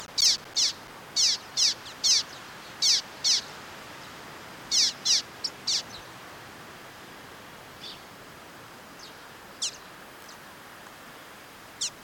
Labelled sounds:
Common Waxbill (Estrilda astrild)
- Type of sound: call
- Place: Achada Fazenda, Santa Cruz, Cape Verde
- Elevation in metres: 0
- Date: 2022-04-16 10:50